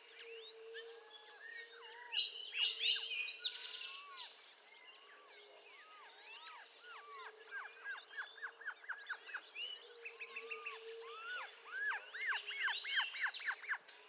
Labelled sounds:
Citreoline Trogon (Trogon citreolus)
- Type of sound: song